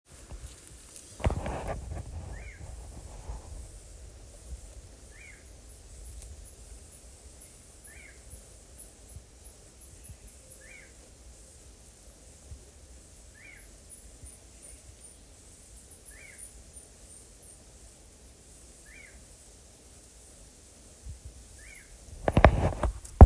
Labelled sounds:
Hooded Tinamou (Nothocercus nigrocapillus)
- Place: Machupicchu District (near Aguas Calientes), Urubamba Province, Cusco, Peru
- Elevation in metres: 2600
- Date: 2022-06-26 06:30
- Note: Heard in Cloud Forest habitat